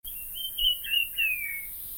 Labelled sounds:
Honeyguide Greenbul (Baeopogon indicator)
- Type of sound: masl approx song
- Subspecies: leucurus
- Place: Western Area Forest Reserve, Sierra Leone
- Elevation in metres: 100
- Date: 2022-12-02 09:30